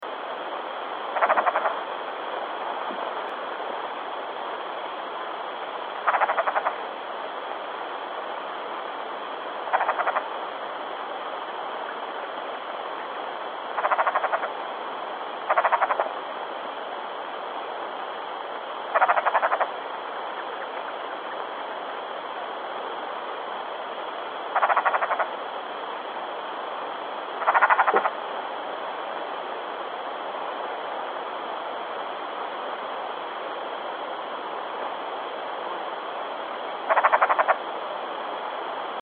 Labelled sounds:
Rufous Vanga (Schetba rufa)
- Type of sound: call
- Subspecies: occidentalis
- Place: Ampijoroa Station, Ankarafonsika NP, Mahajanga Prov., Madagascar
- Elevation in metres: 166
- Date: 2010-11-22 16:05